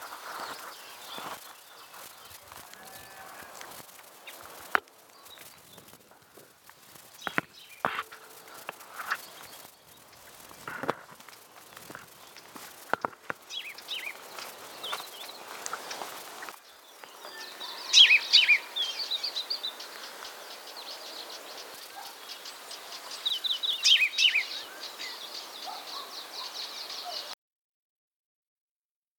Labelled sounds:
Common Chaffinch (Fringilla coelebs)
- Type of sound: call